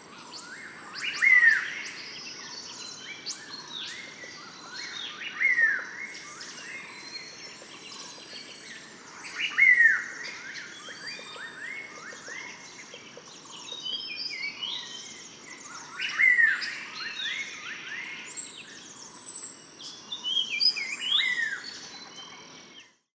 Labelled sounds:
Malayan Laughingthrush (Trochalopteron peninsulae)
- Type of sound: song